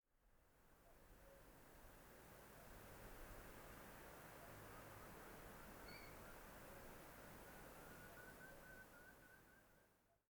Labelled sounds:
European Golden Plover (Pluvialis apricaria)
- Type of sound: nocturnal flight call
- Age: adult
- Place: Rùm, Highland Council, Scotland, United Kingdom
- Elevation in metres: 10
- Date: 2021-04-30 02:32